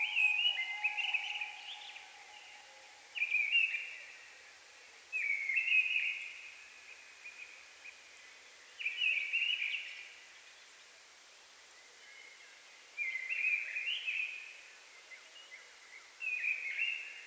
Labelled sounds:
Mistle Thrush (Turdus viscivorus)
- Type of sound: song